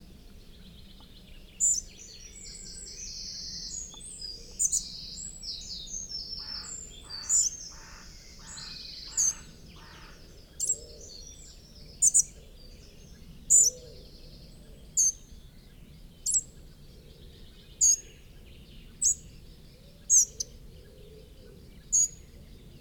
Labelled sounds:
Spotted Flycatcher (Muscicapa striata)
- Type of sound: call, song
- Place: Ryedale District (near West Lutton), North Yorkshire, England, United Kingdom
- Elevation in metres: 100
- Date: 2016-06-19 06:20
- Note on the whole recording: Spotted flycatcher call and song ... not filtered ... parabolic